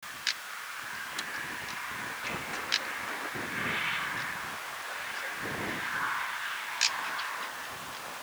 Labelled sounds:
Canary Islands Stonechat (Saxicola dacotiae)
- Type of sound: alarm call
- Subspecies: dacotiae
- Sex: male
- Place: Barranco de la Torre, Fuerteventura, Spain
- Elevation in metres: 40